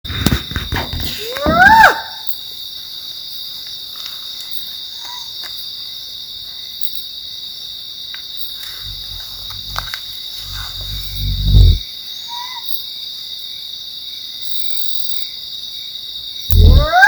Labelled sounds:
Black-banded Owl (Strix huhula)
- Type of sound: call
- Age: adult, uncertain
- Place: Parque Nacional Iguazú (Ruta 101), Argentina
- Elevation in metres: 240
- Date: 2022-05-07 19:30
- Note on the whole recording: 2 individuos responde a la reproducción de un llamado. La diferencia de tamaño es muy notable y el más pequeño realiza vocalizaciones que recuerda a un reclamo de alimento agitando las alas. El ambiente es Selva en buen estado con gran presencia de emergentes como Guatambú, Cedro y Palo Rosa y Palmitos